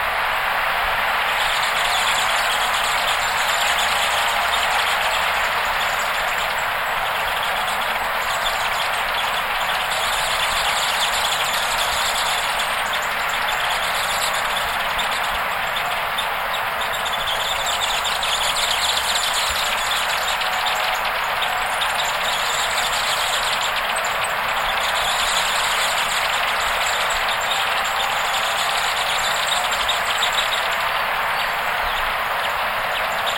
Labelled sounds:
Chestnut-faced Babbler (Zosterornis whiteheadi)
- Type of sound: call
- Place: Mount Polis, Luzon, Philippines
- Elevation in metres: 2000
- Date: 2016-02-17 09:30